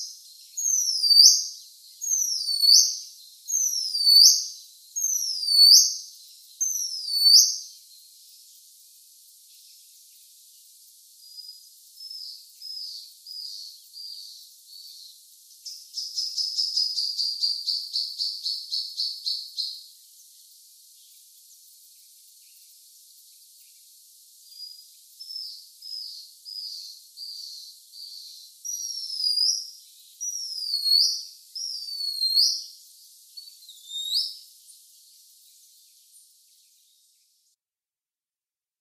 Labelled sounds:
Brazilian Laniisoma (Laniisoma elegans)
- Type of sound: song